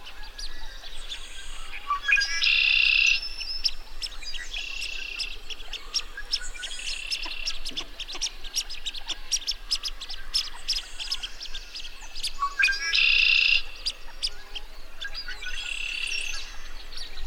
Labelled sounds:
Blåvingeand (Anas discors)
- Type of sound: call